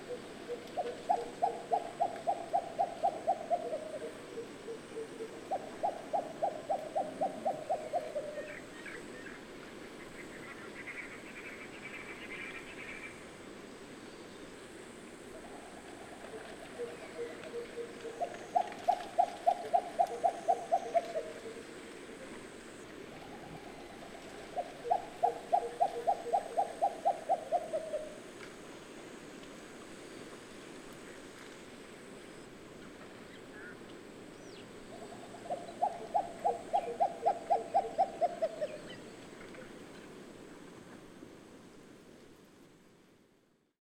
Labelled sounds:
Malagasy Coucal (Centropus toulou)
- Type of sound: song